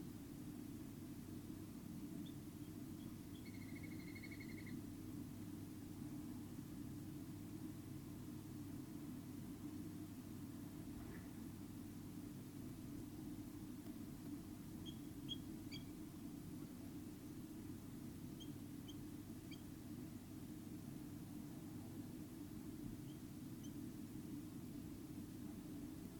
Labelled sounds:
Little Grebe (Tachybaptus ruficollis)
- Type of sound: call, nocturnal flight call
- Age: adult
- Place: Ireland (near Waterford), Kilkenny, County Kilkenny, Ireland
- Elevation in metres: 40
- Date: 2021-03-17 23:58